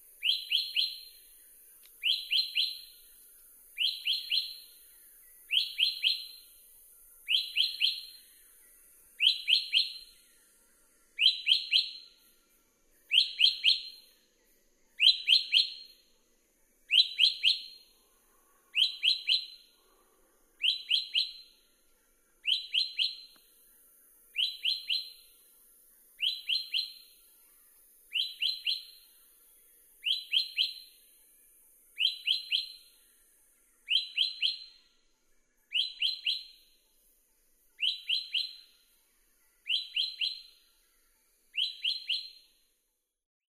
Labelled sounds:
Dusky Long-tailed Cuckoo (Cercococcyx mechowi)